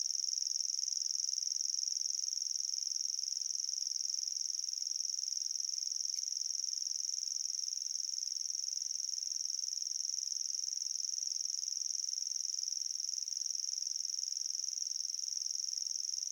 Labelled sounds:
Common Grasshopper Warbler (Locustella naevia)
- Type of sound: song